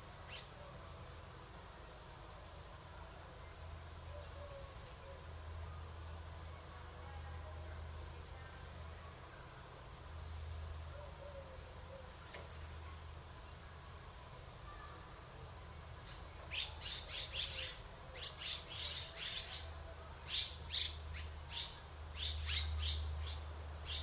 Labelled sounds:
Red-rumped Swallow (Cecropis daurica)